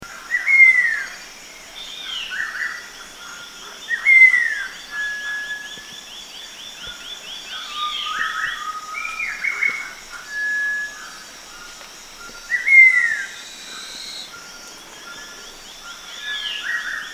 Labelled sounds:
Cinnamon Attila (Attila cinnamomeus)
- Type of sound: canto
- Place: Reserva do Seu Luis, Couto Magalhaes-TO, Tocantins, Brazil
- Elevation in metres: 170
- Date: 2016-03-08 07:20
- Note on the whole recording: habitat:Transição (amaz./cerr.) - Mata Ciliar; recorder:Sony PCM-M10; microphone:Sennheiser ME-066; volume setting:7.; weather:Nublado